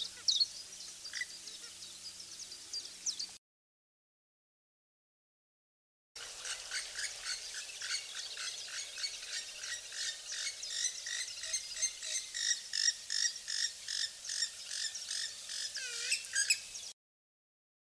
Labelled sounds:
Western Swamphen (Porphyrio porphyrio)
- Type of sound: call